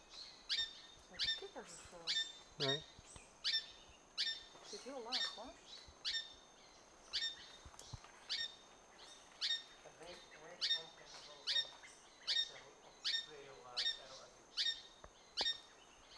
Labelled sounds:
Green Hermit (Phaethornis guy)
- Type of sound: song
- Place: Cerro Azul, Panama, Panama
- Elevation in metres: 500
- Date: 2012-08-31 16:00